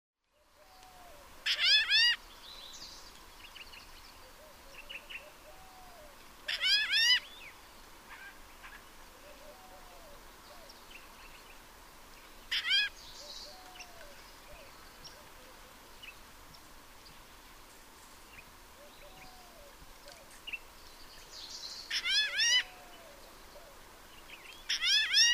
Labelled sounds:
Cinnamon-breasted Bunting (Emberiza tahapisi)
- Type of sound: call
- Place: Ayn Hamran, Dhofar Governorate, Oman
- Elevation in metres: 110
- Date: 2023-01-25 07:30